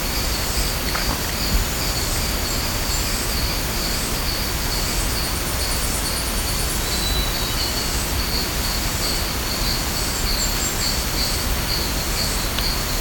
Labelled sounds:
Madagascar Blue Pigeon (Alectroenas madagascariensis)
- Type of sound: song